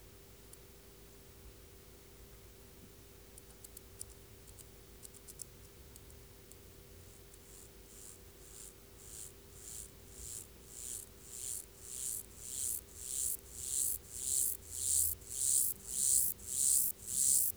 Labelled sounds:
Mottled Grasshopper (Myrmeleotettix maculatus)